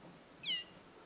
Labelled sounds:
Common Linnet (Linaria cannabina)
- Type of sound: call
- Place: Gmina Krzemieniewo (near Bojanice), leszczyński, Wielkopolskie, Poland
- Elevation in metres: 100
- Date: 2022-08-22 12:06